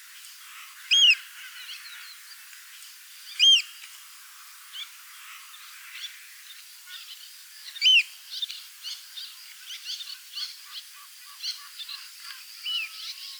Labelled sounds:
Eurasian Oystercatcher (Haematopus ostralegus)
- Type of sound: flight call
- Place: Saintes-Maries-de-la-Mer, Bouches-du-Rhône, Provence-Alpes-Côte d'Azur, France
- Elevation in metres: 0
- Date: 2017-05-26 20:00